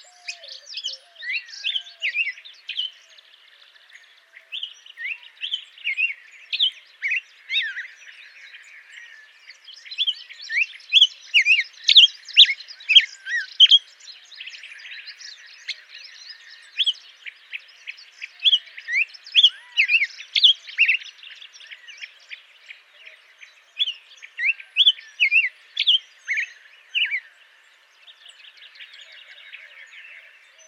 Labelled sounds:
Black-headed Grosbeak (Pheucticus melanocephalus)
- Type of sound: song